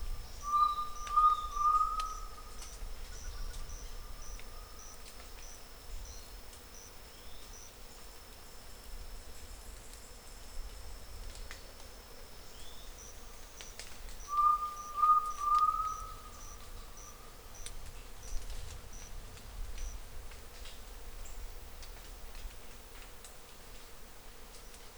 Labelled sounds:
Undulated Tinamou (Crypturellus undulatus)
- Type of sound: song